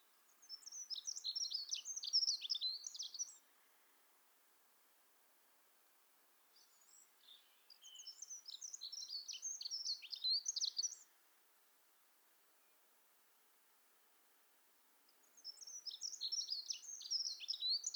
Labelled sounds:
Dunnock (Prunella modularis)
- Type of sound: song